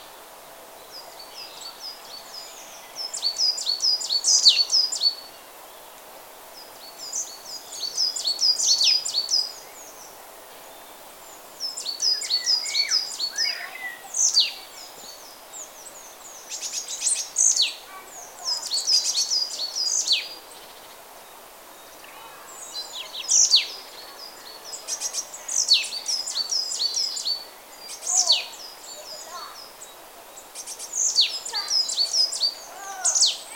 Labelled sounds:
Marsh Tit (Poecile palustris)
- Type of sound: call